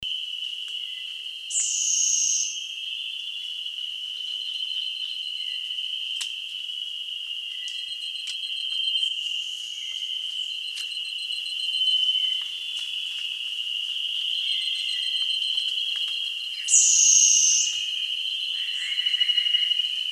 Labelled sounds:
Spotted Barbtail (Premnoplex brunnescens)
- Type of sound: song
- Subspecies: coloratus
- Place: road towards San Lorenzo ridge, above El Dorado, Santa Marta, Magdalena, Colombia
- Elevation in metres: 2200
- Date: 2019-05-31 07:14
- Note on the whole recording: ID uncertain. Believed to be this species, but bird not seen